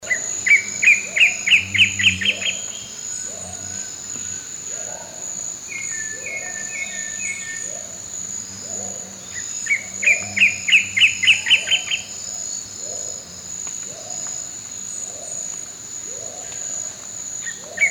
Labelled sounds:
Black Antbird (Cercomacroides serva)
- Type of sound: song
- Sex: male
- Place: Pastaza: Churunalpi, 5 km N Canelos, Ecuador
- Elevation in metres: 600
- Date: 1996-09-11 17:00